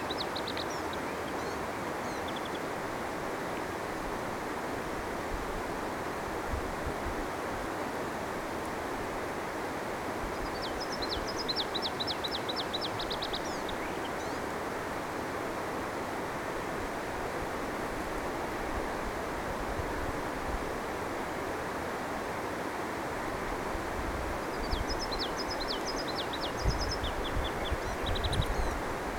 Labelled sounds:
Taiga Flycatcher (Ficedula albicilla)
- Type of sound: song
- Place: Momskiy Natsional'nyy Ulus, Sakha Republic, Russian Federation
- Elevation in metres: 480
- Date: 2021-06-22 10:30